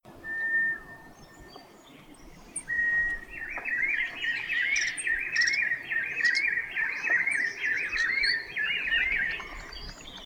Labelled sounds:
Singing Quail (Dactylortyx thoracicus)
- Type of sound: song
- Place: El Astillero, Reserva Comunal, San Bartolomé Milpas Altas, Sacatepequez, Guatemala
- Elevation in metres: 2300
- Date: 2013-04-19 07:00
- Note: if you know which is the bird in this recording, you will help with the conservation of the El Astillero reserve. Thank you